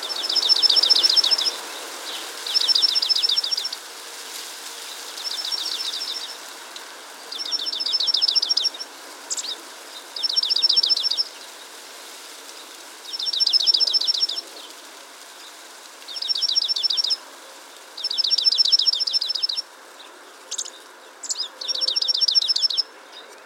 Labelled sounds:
Dark-eyed Junco (Junco hyemalis)
- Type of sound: song